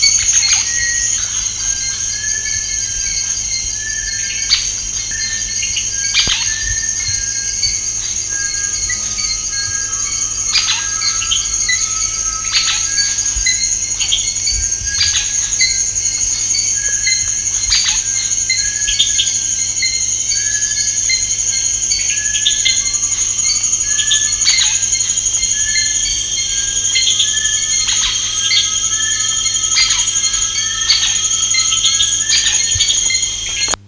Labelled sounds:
Olive-backed Foliage-gleaner (Automolus infuscatus)
- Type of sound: call